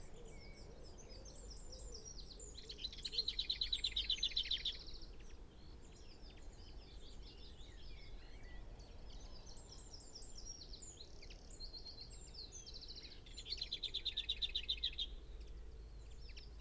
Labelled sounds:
Lesser Whitethroat (Curruca curruca)
- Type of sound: song
- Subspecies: curruca
- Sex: male
- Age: adult
- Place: Ryedale District (near West Lutton), North Yorkshire, England, United Kingdom
- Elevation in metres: 100
- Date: 2022-05-06 07:01